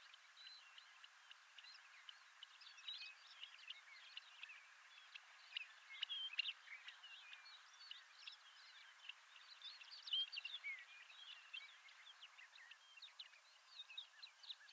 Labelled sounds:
Western Meadowlark (Sturnella neglecta)